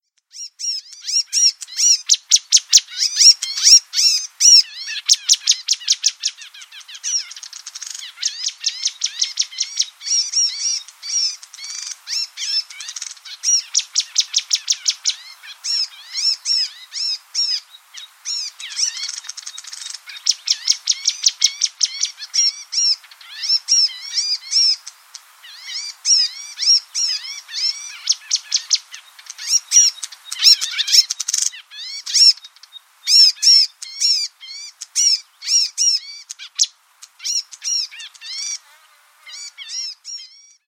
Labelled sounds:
Lazy Cisticola (Cisticola aberrans)
- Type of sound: call
- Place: Bathurst, Kap River District, Eastern Cape, South Africa
- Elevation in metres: 190
- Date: 2016-10-13 09:14